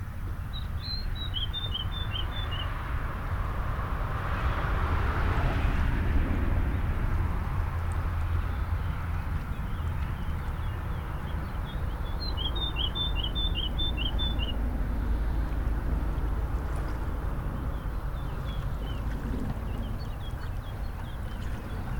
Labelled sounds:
Eurasian Blackcap (Sylvia atricapilla)
- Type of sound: song
- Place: Brenzone Via Alighieri II B (near Brenzone sul Garda), Provincia di Verona, Veneto, Italy
- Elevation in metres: 80
- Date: 2023-03-26 10:00